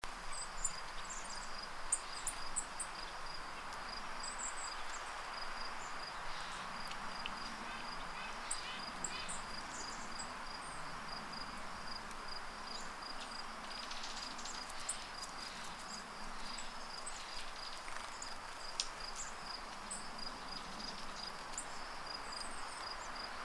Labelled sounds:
Dark-eyed Junco (Junco hyemalis)
- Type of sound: flight call
- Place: Pedder Bay, Metchosin, Vancouver Island, BC, Canada
- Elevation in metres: 15
- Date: 2012-09-22 10:26